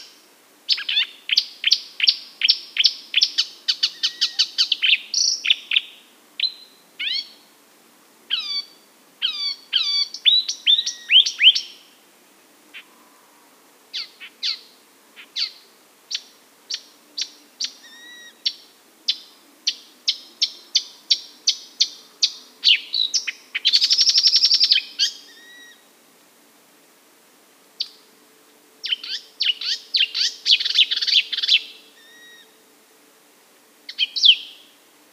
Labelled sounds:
Marsh Warbler (Acrocephalus palustris)
- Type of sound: song